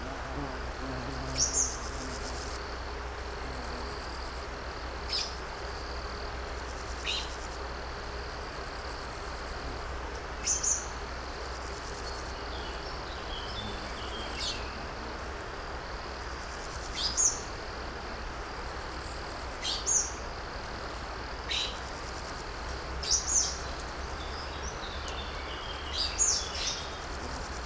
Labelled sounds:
Common Blackbird (Turdus merula)